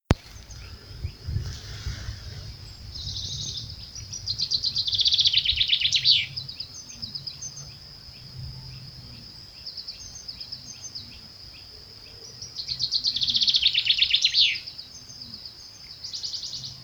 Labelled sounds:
Common Chaffinch (Fringilla coelebs)
- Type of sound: song
- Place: Soto del Real - Reserva de la biosfera Cuencas altas de los ríos Manzanares, Lozoya y Guadarrama, Spain
- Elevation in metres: 1000
- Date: 2019-04-16 12:30
- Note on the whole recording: Robledal con sotobosque y pastos junto a río de montaña. Día soleado con 17º. Grabación integra